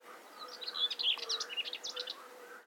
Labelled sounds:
Common Whitethroat (Curruca communis)
- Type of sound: song
- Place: near Jagłowo, Gmina Suchowola, Sokółka County, podlaskie, Poland
- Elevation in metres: 110
- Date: 2022-06-05 18:10
- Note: river with dense bushes, wet meadow